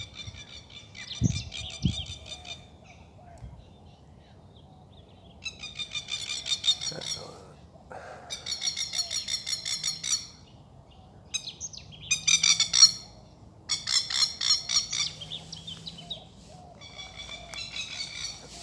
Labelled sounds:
Masked Lapwing (Vanellus miles)
- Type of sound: flight call
- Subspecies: miles
- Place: Charles Darwin University, Darwin Municipality, Northern Territory, Australia
- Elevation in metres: 10
- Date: 2022-03-21 18:35